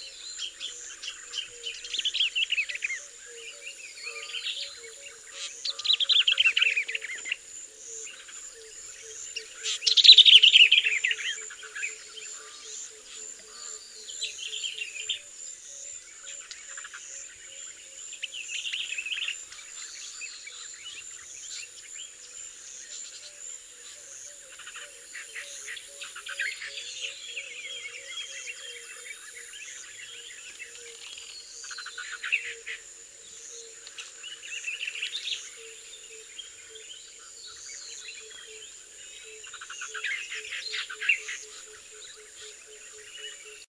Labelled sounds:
Whistling Cisticola (Cisticola lateralis)
- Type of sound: song